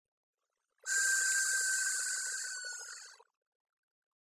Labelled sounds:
Yellow-throated Woodpecker (Piculus flavigula)
- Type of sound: song
- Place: P.A. Nova União, Araguatins, Tocantins, Brazil
- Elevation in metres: 150
- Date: 2014-07-04 09:30